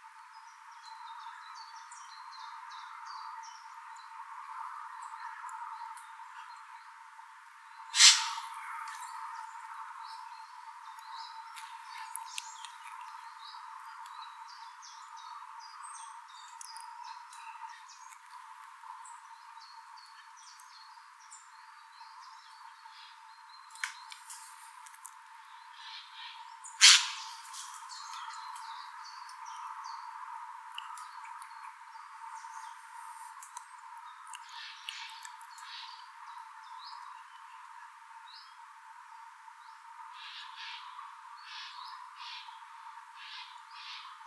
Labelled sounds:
Eurasian Jay (Garrulus glandarius)
- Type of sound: call